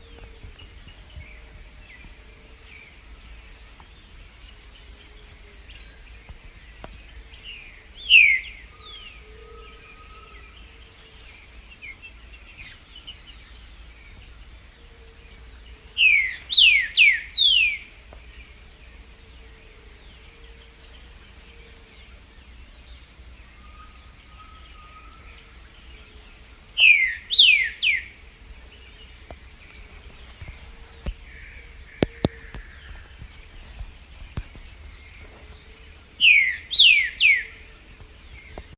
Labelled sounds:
Green-winged Saltator (Saltator similis)
- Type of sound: song